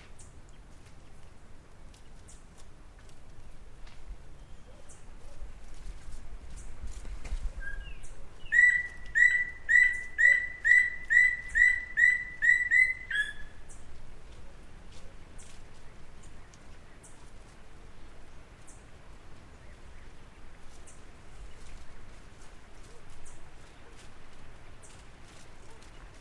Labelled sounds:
Chestnut-naped Antpitta (Grallaria nuchalis)
- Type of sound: song